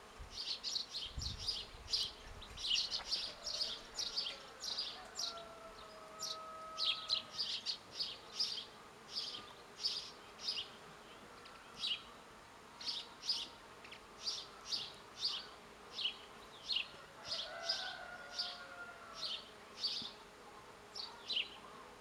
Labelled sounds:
Eurasian Tree Sparrow (Passer montanus)
- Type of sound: song